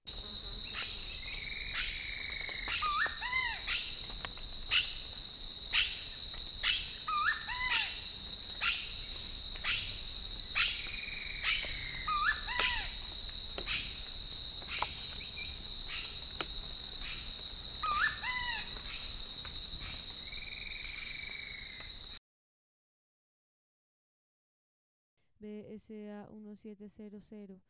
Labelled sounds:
Scaly-breasted Woodpecker (Celeus grammicus)
- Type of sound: song
- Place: Caquetá, Solano, PNN Chiribiquete, Mesay Alto, Colombia
- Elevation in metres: 350
- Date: 2000-01-01